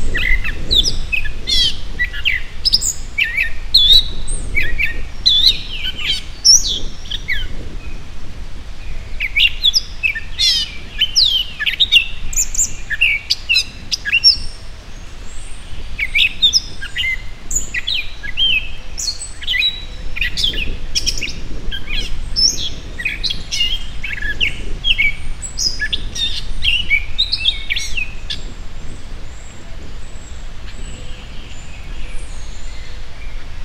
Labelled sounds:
Grey Catbird (Dumetella carolinensis)
- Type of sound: song